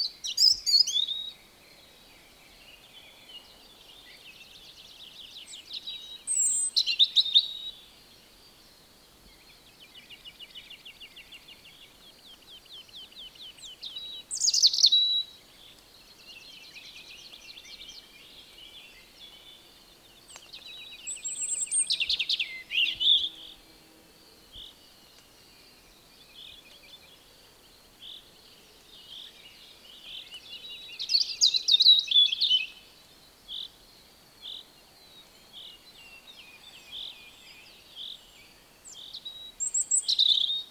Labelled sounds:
European Robin (Erithacus rubecula)
- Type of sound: song